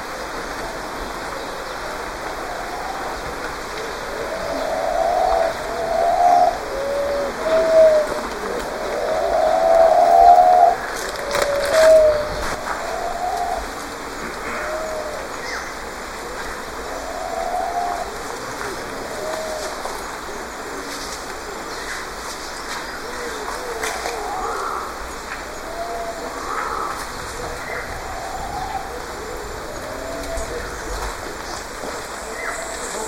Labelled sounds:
Flores Sea Cuckoo-Dove (Macropygia macassariensis)
- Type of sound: call